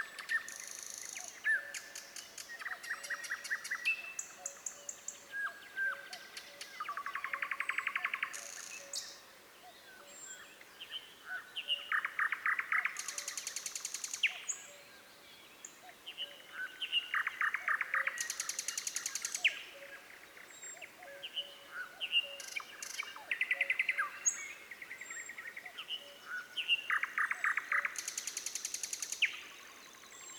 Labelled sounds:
Thrush Nightingale (Luscinia luscinia)
- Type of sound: song